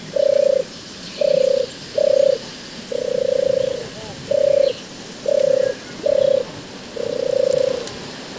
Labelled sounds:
European Turtle Dove (Streptopelia turtur)
- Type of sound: song
- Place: Aniane, Hérault, Occitanie, France
- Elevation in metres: 60
- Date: 2017-05-14 14:30
- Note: Tascam DR05 (48kHz-24bits) - Parabole Wildtronics. Normalized with Audacity. 34 - Aniane le 14 mai 2017